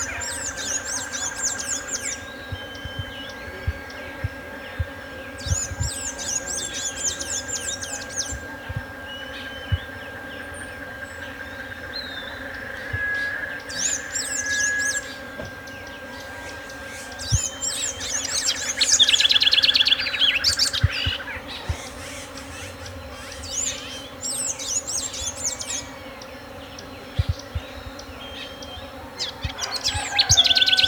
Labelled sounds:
House Wren (Troglodytes aedon)
- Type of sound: song